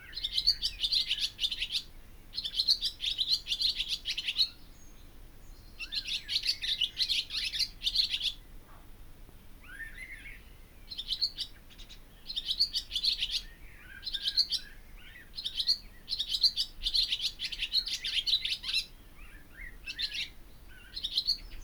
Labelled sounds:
Barn Swallow (Hirundo rustica)
- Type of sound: song